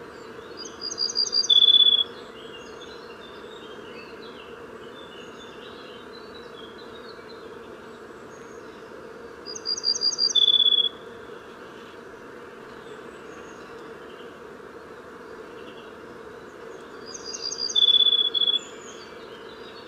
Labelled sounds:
Ortolan Bunting (Emberiza hortulana)
- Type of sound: song